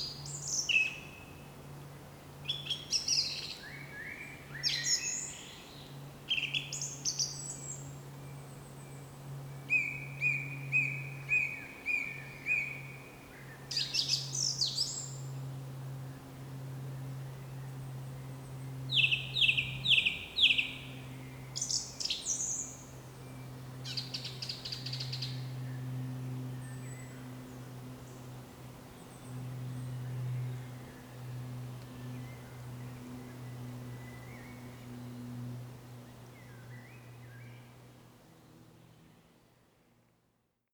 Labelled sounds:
Song Thrush (Turdus philomelos)
- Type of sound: song